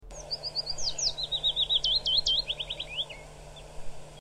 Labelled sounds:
Willow Warbler (Phylloscopus trochilus)
- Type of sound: song
- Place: Vadsø, Norway
- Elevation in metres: 20
- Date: 2004-06-10 20:00